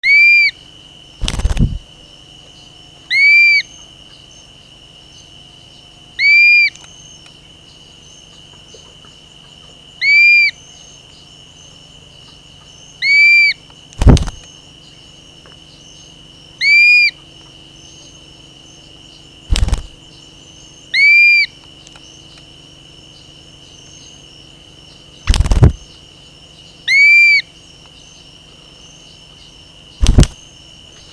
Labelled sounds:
Dusky-capped Flycatcher (Myiarchus tuberculifer)
- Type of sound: call
- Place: vereda El Delirio, Orocue, Casanare, Colombia
- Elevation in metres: 130
- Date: 2012-02-06 09:18